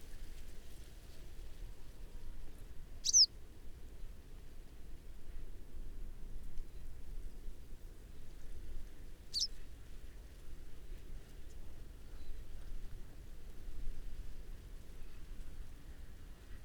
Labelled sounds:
Western Yellow Wagtail (Motacilla flava)